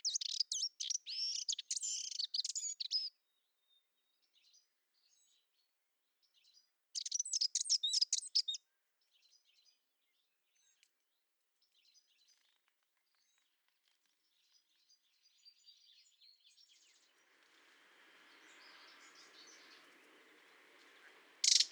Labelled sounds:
Moltoni's Warbler (Curruca subalpina)